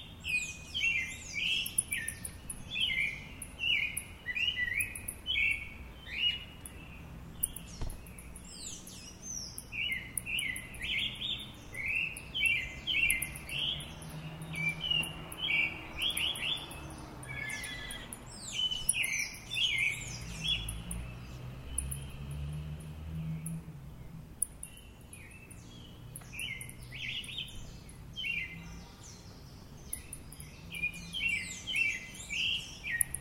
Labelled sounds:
Black-billed Thrush (Turdus ignobilis)
- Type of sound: dawn song